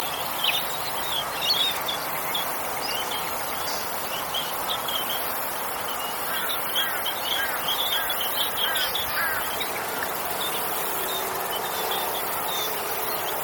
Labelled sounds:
Chestnut-breasted Mannikin (Lonchura castaneothorax)
- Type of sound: call
- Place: Minnippi Wetlands, Brisbane, Australia
- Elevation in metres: 60
- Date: 2010-06-21 10:15
- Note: flock feeding on Molasses grass Melinis minutifolia